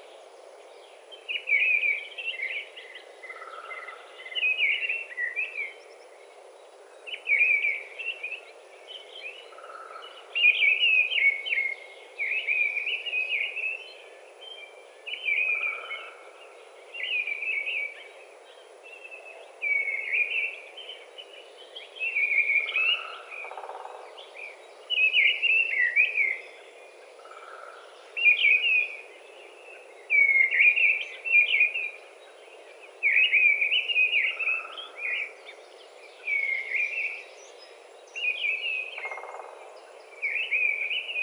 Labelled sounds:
Mistle Thrush (Turdus viscivorus)
- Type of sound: song